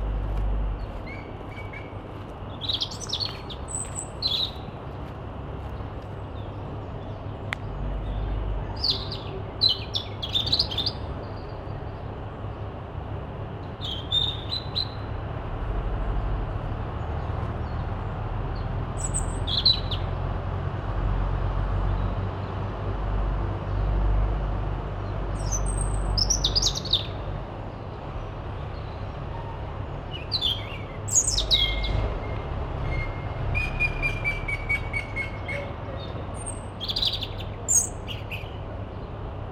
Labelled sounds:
Song Thrush (Turdus philomelos)
- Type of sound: song
- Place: Davydiv, Pustomytivs'kyi district, L'vivs'ka oblast, Ukraine
- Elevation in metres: 340
- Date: 2021-05-11 13:00